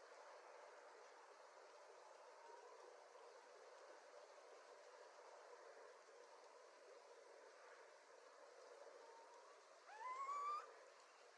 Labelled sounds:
Little Owl (Athene noctua)